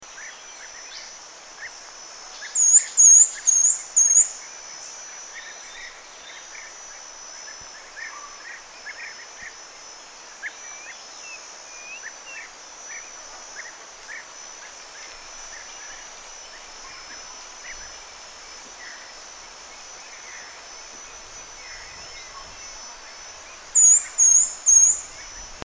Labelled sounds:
African Spotted Creeper (Salpornis salvadori)
- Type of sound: call
- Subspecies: salvadori
- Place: Dzalamyama, rocky ridge s of Forst Lodge, Central Region, Malawi
- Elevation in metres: 1400
- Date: 2015-11-27 08:06